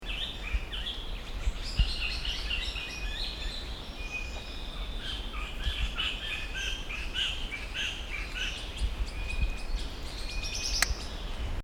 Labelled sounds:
Bridled Honeyeater (Bolemoreus frenatus)
- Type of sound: song
- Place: Mt Lewis, Atherton Tableland, Qld, Australia
- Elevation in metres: 1000